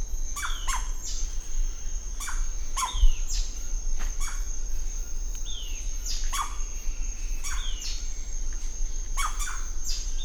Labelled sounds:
Stresemann's Bristlefront (Merulaxis stresemanni)
- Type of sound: call